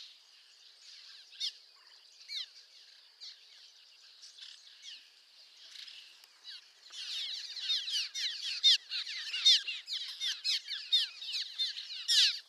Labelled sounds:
American Cliff Swallow (Petrochelidon pyrrhonota)
- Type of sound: call